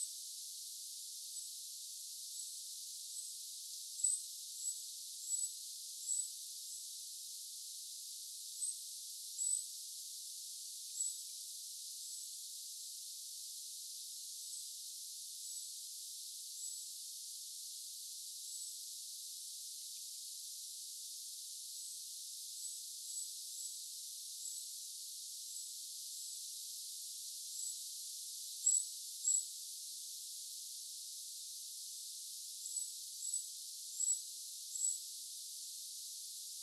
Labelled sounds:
Goldcrest (Regulus regulus)
- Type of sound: call